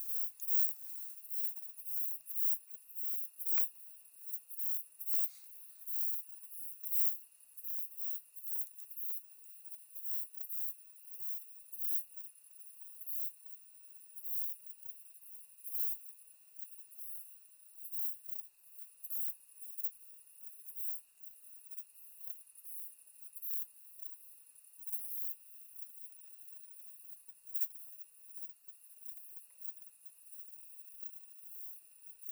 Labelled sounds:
Alpine Saddle-backed Bush-cricket (Ephippiger terrestris)
- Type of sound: calling song
- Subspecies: bormansi
- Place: Arrondissement de Nice (near La Brigue), Alpes-Maritimes, Provence-Alpes-Côte d'Azur, France
- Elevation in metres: 1500
- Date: 2023-08-21 23:00